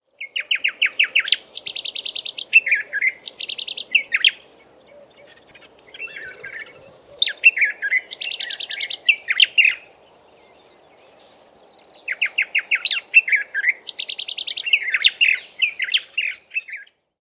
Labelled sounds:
White-throated Robin-Chat (Cossypha humeralis)
- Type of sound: alarm call
- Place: Klerksdorp, Southern DC, North West, South Africa
- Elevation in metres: 1500
- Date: 2019-04-17 07:30
- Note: Contains contact trilling call of the bird